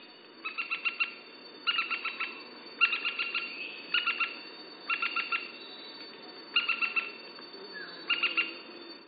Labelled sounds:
Yellow-faced Flameback (Chrysocolaptes xanthocephalus)
- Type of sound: call
- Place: Libertad (near Buruanga), Aklan, Western Visayas, Philippines
- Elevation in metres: 360
- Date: 2017-05-27 08:30